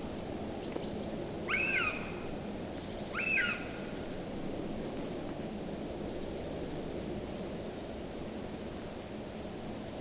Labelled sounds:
Goldcrest (Regulus regulus)